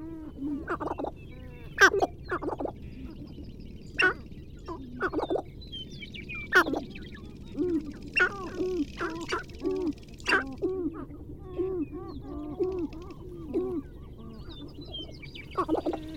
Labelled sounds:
Sharp-tailed Grouse (Tympanuchus phasianellus)
- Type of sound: lekking